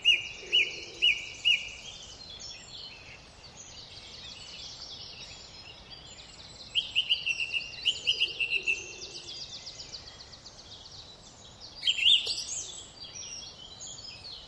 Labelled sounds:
Song Thrush (Turdus philomelos)
- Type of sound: song